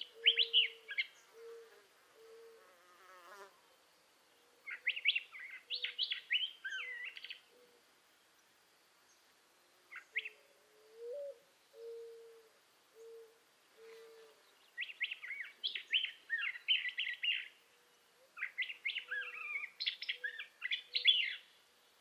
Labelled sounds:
Curve-billed Thrasher (Toxostoma curvirostre)
- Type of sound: song